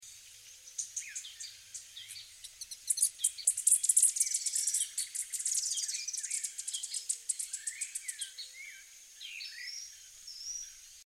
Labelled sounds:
Hooded Tanager (Nemosia pileata)
- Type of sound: call, song
- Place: Boa Vista, Roraima, Brazil
- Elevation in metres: 80
- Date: 2022-01-15 07:48